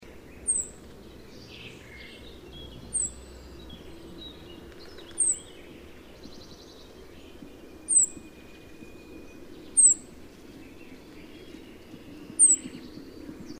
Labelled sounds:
Rock Bunting (Emberiza cia)
- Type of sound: call
- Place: Sant Pau de la Guàrdia, Anoia, Catalunya, Spain
- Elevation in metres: 600
- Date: 2011-05-13 8:00